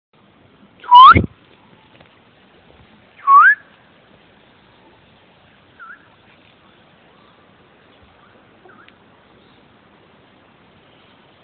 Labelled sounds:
Short-tailed Nighthawk (Lurocalis semitorquatus)
- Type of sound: alarm call, call, flight call
- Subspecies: nattererii
- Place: Lambari, Minas Gerais, Brazil
- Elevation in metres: 900
- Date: 2013-12-17 05:40
- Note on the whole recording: Good afternoon friends who enjoy birds like me. Every day to go to work , step next to a park that is in the city where many birds can hear in the background to . A puzzled me because when I thought about answering the corner whistling , I realized he was approaching in flight because he heard her singing closer and closer and to my surprise a couple of exciting birds started flying in circles above me with low flights and singing the same way . At this time , the singing ranged with small " screams " like hawks. Flew like swallows, be swift and sudden reversals as if they were played fetch. This lasted a few minutes to distance themselves . As step by Local every day , I noticed some details on other occasions . Although almost no clarity at this time (5:40 am ) , I could notice that birds are small to medium sized ( as a 40cm wingspan ) , slender bodies , apparently grayish coloration , almost slightly blue . It seems a kind of owl, but by flight , very fast , I think they are hard . I made a video that catches a glimpse of them . No audio guys will notice between 2:40 and end the singing of these birds . Indentificar love this species . Perhaps the lookout park learn , but I prefer this method here . Regards .. Hugs to all